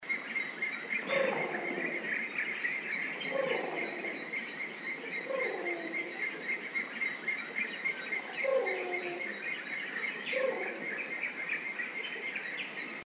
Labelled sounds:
Great Blue Turaco (Corythaeola cristata)
- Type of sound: call
- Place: Ruhija, Bwindi Impenetrable Forest, Kisoro, Western Region, Uganda
- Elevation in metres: 2400
- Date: 2015-02-26 08:46
- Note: Two individuals present, but only one is calling. Habitat: primary montane forest